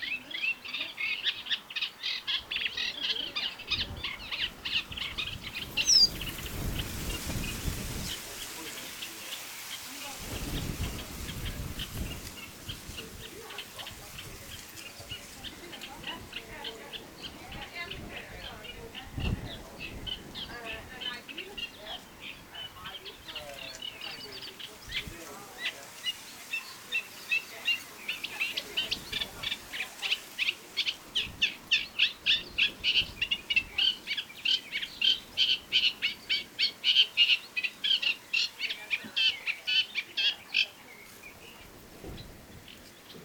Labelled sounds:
Eurasian Reed Warbler (Acrocephalus scirpaceus)
- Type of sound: song